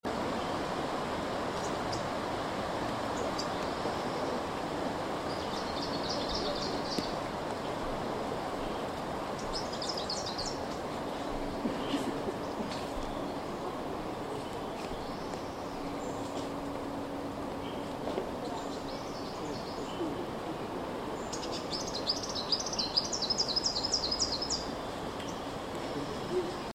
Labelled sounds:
Large-billed Scrubwren (Sericornis magnirostra)
- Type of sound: call
- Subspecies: viridior
- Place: East Barron, Queensland, Australia
- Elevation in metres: 750
- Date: 2014-10-05 15:00
- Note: Calling well from mid-canopy